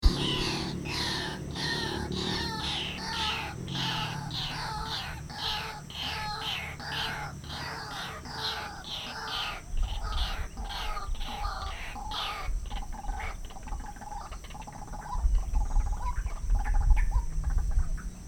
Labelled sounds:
White-breasted Waterhen (Amaurornis phoenicurus)
- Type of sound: song
- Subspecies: leucomelana
- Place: Ubud Br Sakti Bintang Pari, Bali, Indonesia
- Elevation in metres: 260
- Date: 2013-10-04 10:00
- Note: two birds at a short distance, in a ricefield